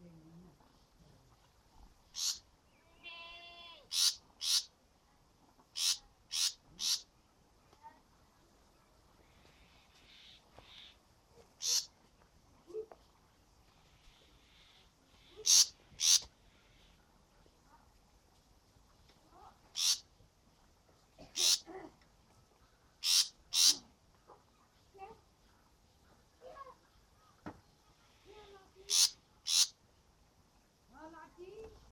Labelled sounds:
Grey-backed Shrike (Lanius tephronotus)
- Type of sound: call
- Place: Taranga, Nepal
- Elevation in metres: 500
- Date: 2017-01-15 06:51